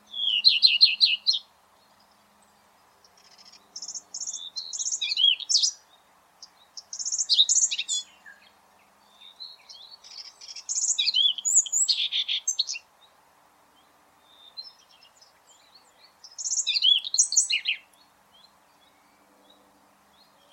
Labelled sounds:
Common Redstart (Phoenicurus phoenicurus)
- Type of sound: song